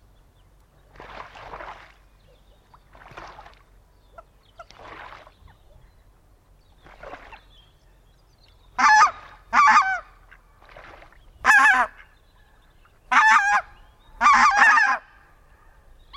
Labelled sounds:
Greater White-fronted Goose (Anser albifrons)
- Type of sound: call